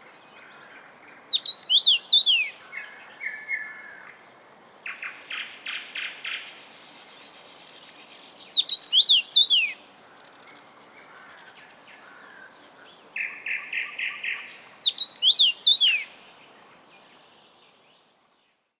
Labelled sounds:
Common Rosefinch (Carpodacus erythrinus)
- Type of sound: song